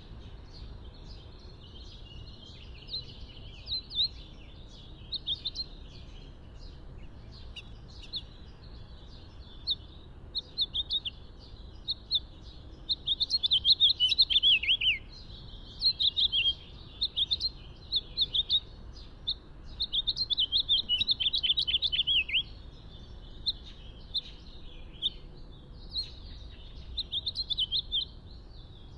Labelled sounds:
House Finch (Haemorhous mexicanus)
- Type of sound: song